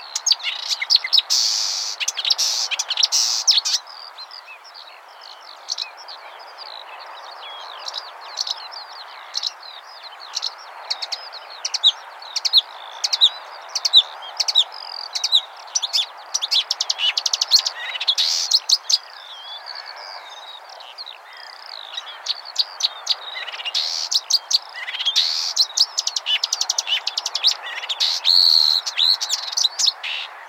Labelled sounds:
Marsh Warbler (Acrocephalus palustris)
- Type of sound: song